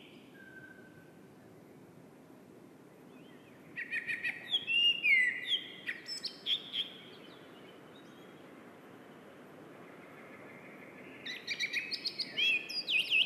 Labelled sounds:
Chinese Blackbird (Turdus mandarinus)